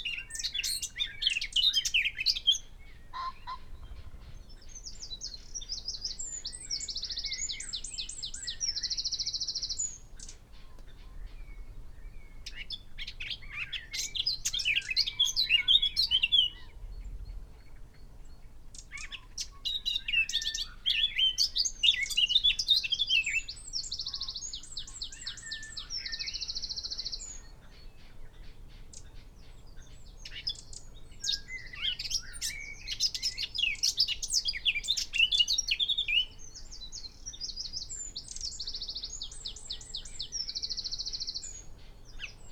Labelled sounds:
Eurasian Blackcap (Sylvia atricapilla)
- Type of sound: song